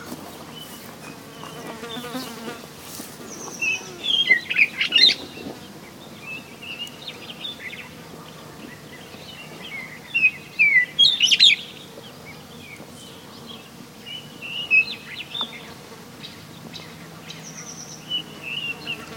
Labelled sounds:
Western Meadowlark (Sturnella neglecta)
- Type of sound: song